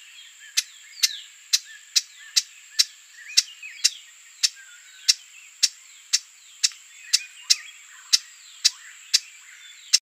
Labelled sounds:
Lanceolated Warbler (Locustella lanceolata)
- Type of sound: call